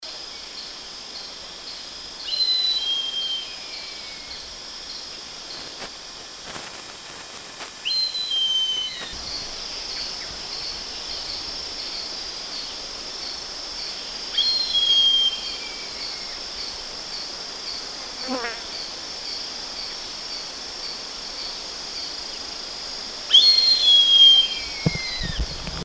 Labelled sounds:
Madagascar Harrier-Hawk (Polyboroides radiatus)
- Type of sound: call
- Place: Ranomafana National Park, Fianarantsoa, Madagascar
- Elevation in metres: 1100
- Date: 2013-12-23 14:30